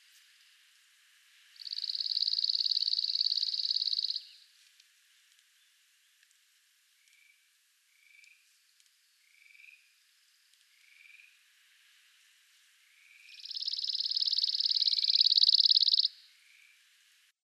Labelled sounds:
Chipping Sparrow (Spizella passerina)
- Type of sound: song